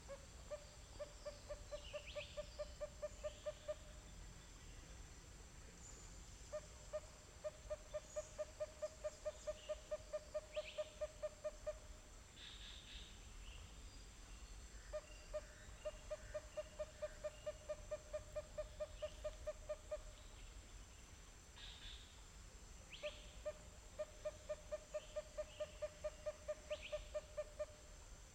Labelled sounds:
Red-crowned Barbet (Psilopogon rafflesii)
- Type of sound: call
- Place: Panti Bird Sanctuary, Johor, Malaysia
- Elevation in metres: 10
- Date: 2023-03-12 08:00